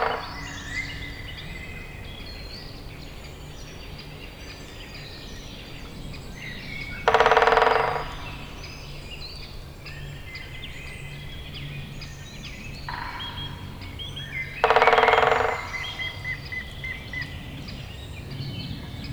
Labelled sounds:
Great Spotted Woodpecker (Dendrocopos major)